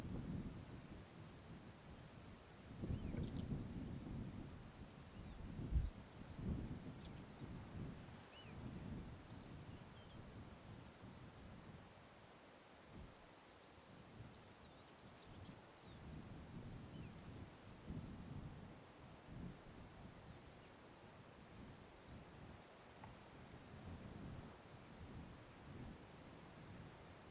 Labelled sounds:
Northern Wheatear (Oenanthe oenanthe)
- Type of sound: song
- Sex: male
- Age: adult
- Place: Arrondissement de Brest (near Ushant), Finistere, Brittany, France
- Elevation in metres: 10
- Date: 2023-05-19 08:12